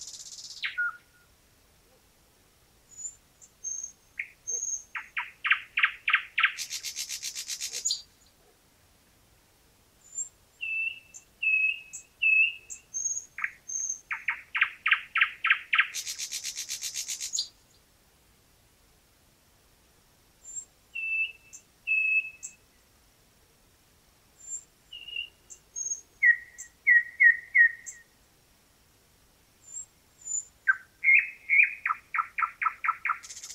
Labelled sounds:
Thrush Nightingale (Luscinia luscinia)
- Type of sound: song